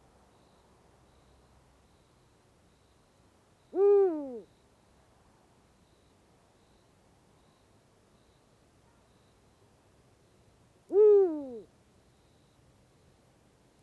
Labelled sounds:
Eurasian Eagle-Owl (Bubo bubo)
- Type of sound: song